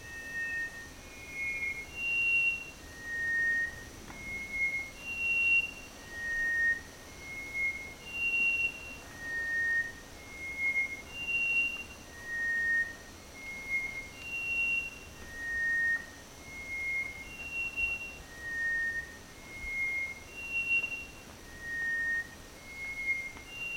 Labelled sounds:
Chestnut-breasted Wren (Cyphorhinus thoracicus)
- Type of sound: song